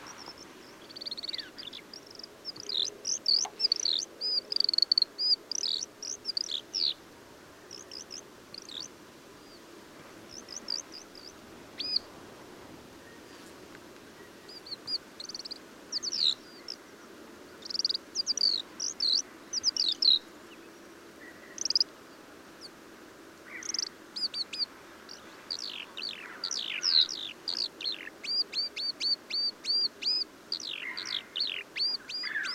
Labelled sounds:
Ground Tit (Pseudopodoces humilis)